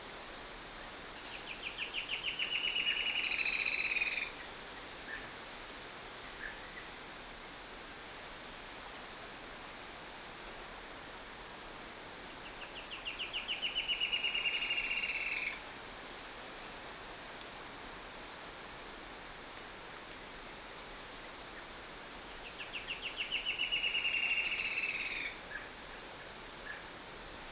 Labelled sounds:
Leaden Antwren (Myrmotherula assimilis)
- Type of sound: song
- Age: adult
- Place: Baures (near El Cafetal), Itenez, Beni Department, Bolivia
- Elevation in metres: 160
- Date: 2021-05-12 08:55
- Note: Gallery forest close to Itenez river. Actually we did not see the Leaden Antwren singing and assumed it was Leaden Antwren, however the song is very similar to Pygmy Antwren (Myrmotherula brachyura) which we did not see